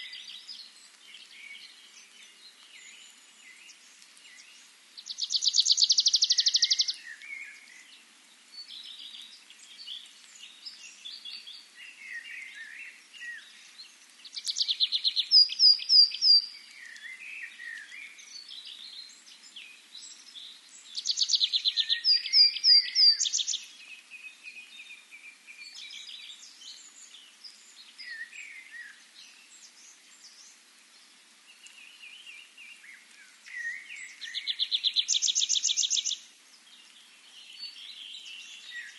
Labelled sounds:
Tree Pipit (Anthus trivialis)
- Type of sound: song